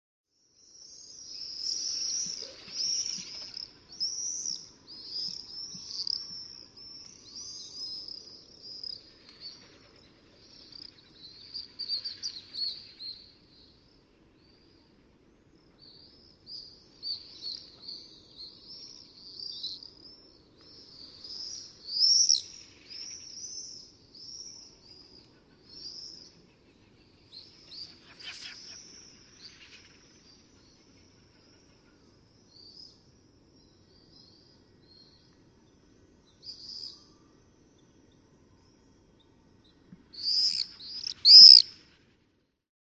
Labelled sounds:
Common Swift (Apus apus)
- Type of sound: call, wingbeats
- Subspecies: apus
- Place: Helsingborg, Skåne County, Sweden
- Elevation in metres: 30
- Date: 2013-07-29 20:00
- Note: Adults and juveniles flying at dusk in breeding area